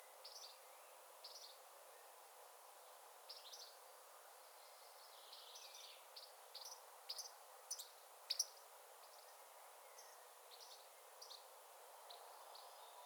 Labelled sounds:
European Goldfinch (Carduelis carduelis)
- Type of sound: flight call
- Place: Landerneau, Finistère, Bretagne, France
- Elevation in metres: 70
- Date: 2022-05-01 07:00